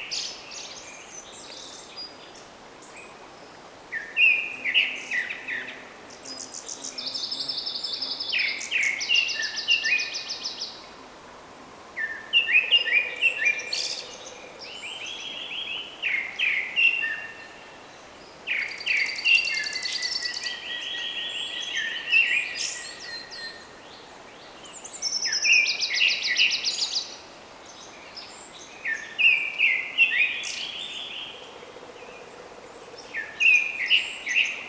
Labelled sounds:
Grey-backed Thrush (Turdus hortulorum)